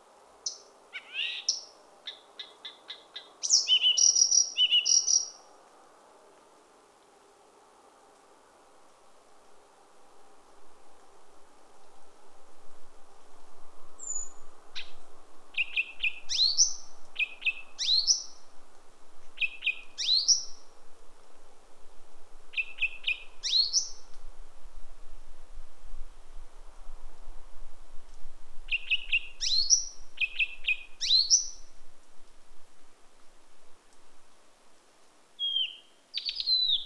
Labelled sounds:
Blyth's Reed Warbler (Acrocephalus dumetorum)